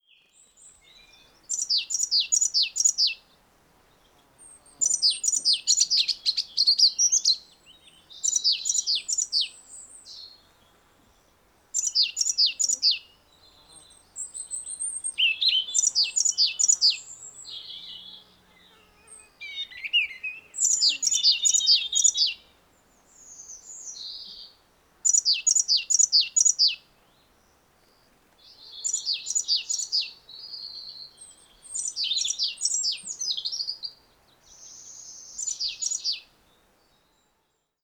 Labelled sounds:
African Blue Tit (Cyanistes teneriffae)
- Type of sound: song
- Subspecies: ultramarinus
- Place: Ain Draham, Jendouba, Tunisia
- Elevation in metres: 650
- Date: 2015-05-13 17:00